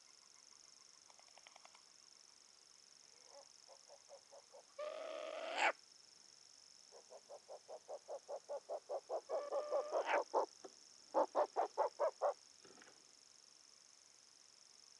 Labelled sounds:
Short-eared Owl (Asio flammeus)
- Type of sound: call, flight call
- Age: adult
- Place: Lawki Swamp, Biebrza NP, Gm. Trzcianne, moniecki, podlaskie, Poland
- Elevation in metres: 100
- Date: 2020-06-20 22:20
- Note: swamp, 1 sit, 1 fly (probably females)